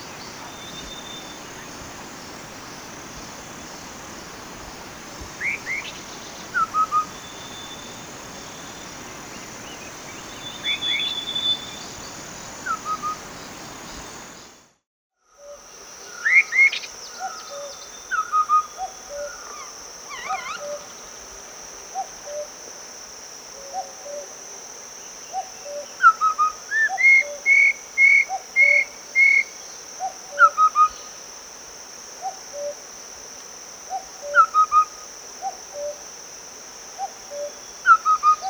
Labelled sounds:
Streak-breasted Scimitar Babbler (Pomatorhinus ruficollis)